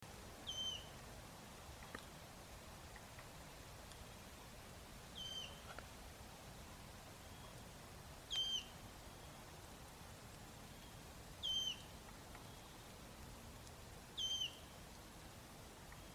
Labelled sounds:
Wood Warbler (Phylloscopus sibilatrix)
- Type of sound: call
- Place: Heiligenberg (Heidelberg), Karlsruhe, Baden-Württemberg, Germany
- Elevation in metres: 440
- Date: 2019-07-07 15:09